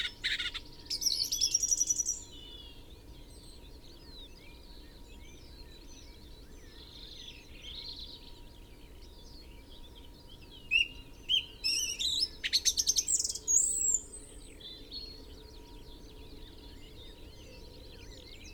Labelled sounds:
Song Thrush (Turdus philomelos)
- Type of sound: song